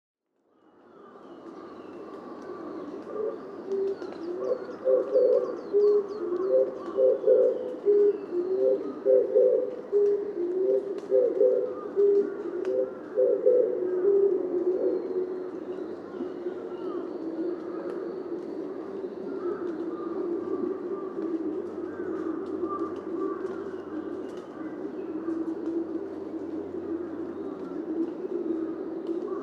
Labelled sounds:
Oriental Turtle Dove (Streptopelia orientalis)
- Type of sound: song
- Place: Mi-ike, Miyazaki Prefecture, Japan
- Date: 2015-05-24 6:00